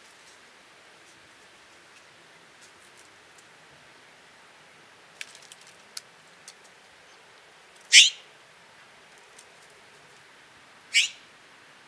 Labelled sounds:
Mexican Jay (Aphelocoma wollweberi)
- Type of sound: call